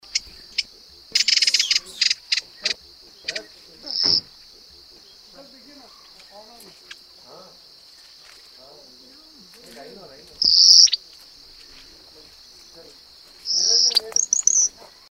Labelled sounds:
Spotted Bush Warbler (Locustella thoracica)
- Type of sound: call, song
- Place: Kaziranga National Park (watch tower), Golaghat, Assam, India
- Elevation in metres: 70
- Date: 2012-11-24 10:00
- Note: From the tall grass next to the watch tower. After playback of XC116918